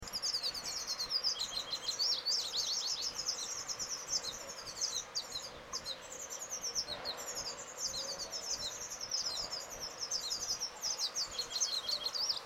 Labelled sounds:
Lesser Goldfinch (Spinus psaltria)
- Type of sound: begging call, call
- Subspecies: psaltria
- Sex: female, male
- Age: adult, juvenile
- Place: Localidad Facultad de Estudios Superiores Zaragoza Campo II, Mexico
- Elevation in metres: 2200
- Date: 2021-10-15 11:00